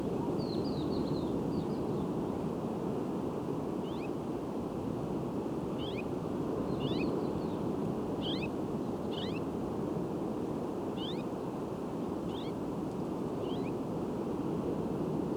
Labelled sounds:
Crested Lark (Galerida cristata)
- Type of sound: flight call, song
- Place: Le Grau du Roi, France
- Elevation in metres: 0
- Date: 2018-03-31 07:00